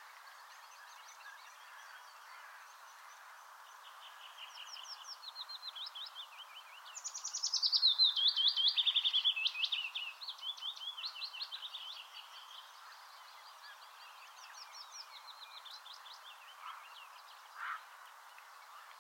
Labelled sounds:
Willow Warbler (Phylloscopus trochilus)
- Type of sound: song